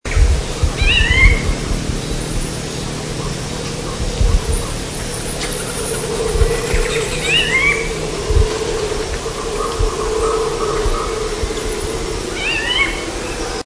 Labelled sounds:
Spectacled Thrush (Turdus nudigenis)
- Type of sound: call
- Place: Monte Alegre, state of Pará, Brazil
- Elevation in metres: 200
- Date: 2006-09-25 07:00
- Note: dry forest, in undergrowth